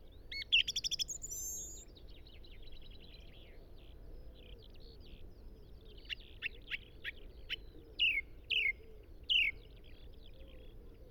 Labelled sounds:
Song Thrush (Turdus philomelos)
- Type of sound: song